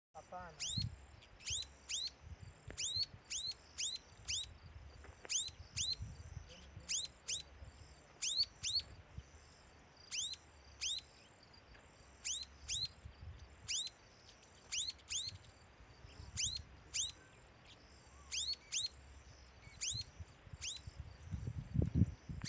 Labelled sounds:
Winding Cisticola (Cisticola marginatus)
- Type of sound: call
- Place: Duka Bovu, Monduli, Arusha Region, Tanzania
- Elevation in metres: 1300
- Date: 2020-03-28
- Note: bird on top of a small bush near the road